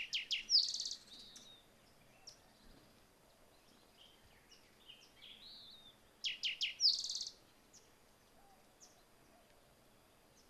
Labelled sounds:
Spotted Towhee (Pipilo maculatus)
- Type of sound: song